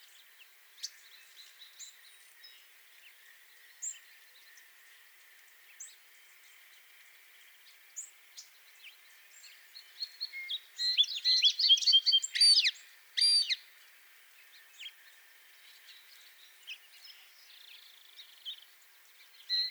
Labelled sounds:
Northern Harrier (Circus hudsonius)
- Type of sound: call